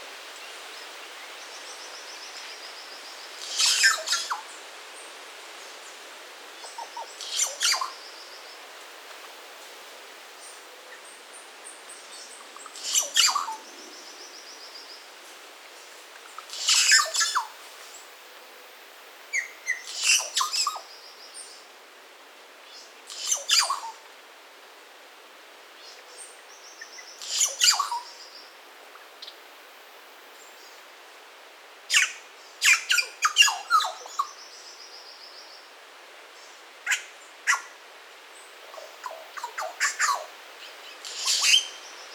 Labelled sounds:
Yellow-rumped Cacique (Cacicus cela)
- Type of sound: song